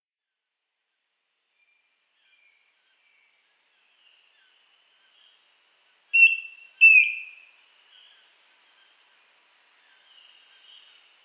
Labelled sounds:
Chestnut-backed Antbird (Poliocrania exsul)
- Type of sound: song
- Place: Bahía Solano, Chocó, Colombia
- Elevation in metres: 10
- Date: 2022-07-18 17:34